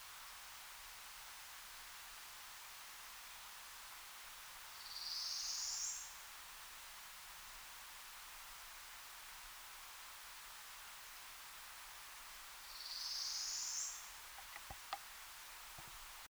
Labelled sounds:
Northern Parula (Setophaga americana)
- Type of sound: song